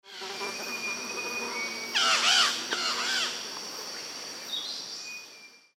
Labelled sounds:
Stout-billed Cuckooshrike (Coracina caeruleogrisea)
- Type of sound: song?
- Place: Usage headwaters, West Sepik Province, Papua New Guinea
- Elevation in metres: 975
- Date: 2009-12-10 08:30